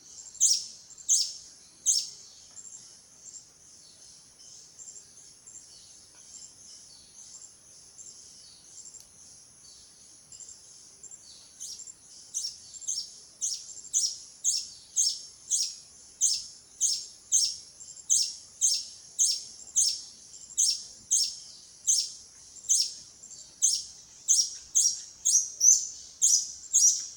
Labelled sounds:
Long-billed Hermit (Phaethornis longirostris)
- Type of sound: song